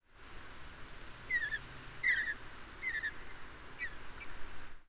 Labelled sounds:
Mountain Bluebird (Sialia currucoides)
- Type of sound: call
- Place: Corn Creek, Clark, Nevada, United States
- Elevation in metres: 900
- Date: 2023-01-19 10:20